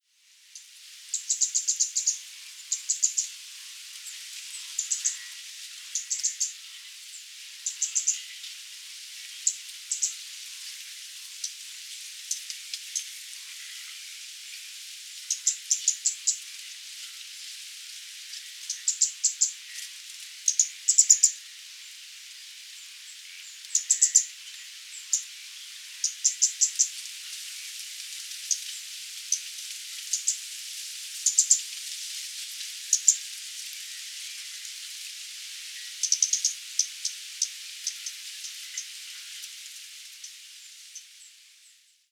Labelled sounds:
Scarlet-backed Flowerpecker (Dicaeum cruentatum)
- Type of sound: call
- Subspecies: cruentatum
- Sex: male
- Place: Pha Chong Sai, Muang Yai, Wiang Kaen District, Chiang Rai, Thailand
- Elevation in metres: 650
- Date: 2023-01-28 10:57